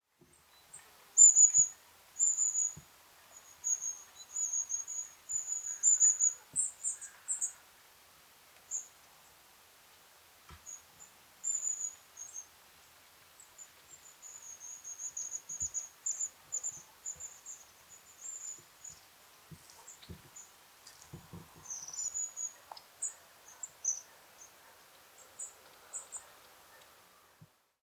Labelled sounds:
Long-tailed Tit (Aegithalos caudatus)
- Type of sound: call
- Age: adult
- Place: Acquapendente, Province of Viterbo, Lazio, Italy
- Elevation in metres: 400
- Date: 2023-09-16 19:00